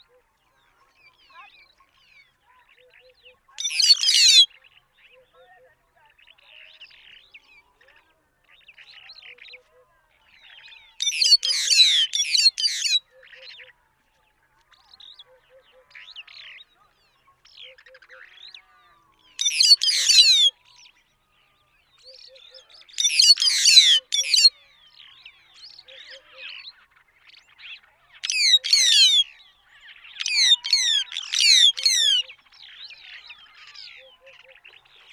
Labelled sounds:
White-headed Buffalo Weaver (Dinemellia dinemelli)
- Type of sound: song